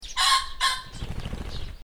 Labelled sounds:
Common Pheasant (Phasianus colchicus)
- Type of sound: call
- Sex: male
- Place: Bempton Cliffs, East Riding of Yorkshire, England, United Kingdom
- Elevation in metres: 90
- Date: 2022-04-08 08:00
- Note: Calls then wing shake from bird in scrubby area